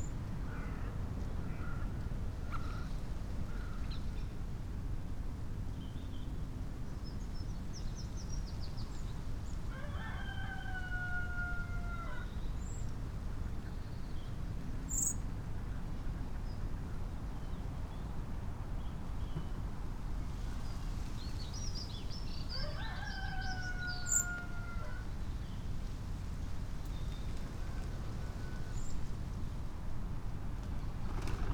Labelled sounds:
Common Blackbird (Turdus merula)
- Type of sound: call